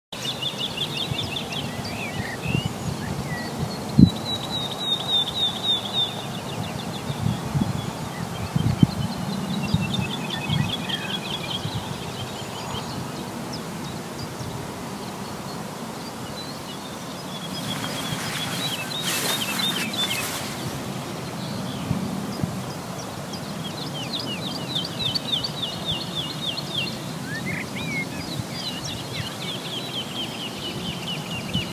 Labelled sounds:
Woodlark (Lullula arborea)
- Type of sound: flight song, song
- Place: Thursley Common NNR, United Kingdom
- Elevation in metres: 60
- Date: 2017-05-23 14:00